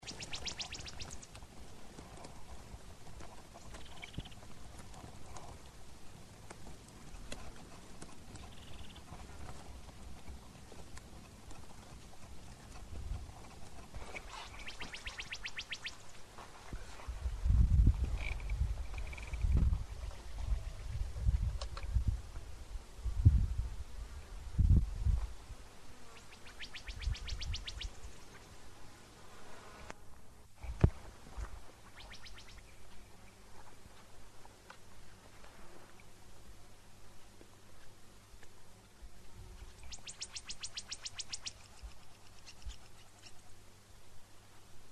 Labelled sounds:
Tit-like Dacnis (Xenodacnis parina)
- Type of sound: call, song
- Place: near Santa Rosa, Maranon valley, Peru
- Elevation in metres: 3600
- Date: 2006-06-28 08:00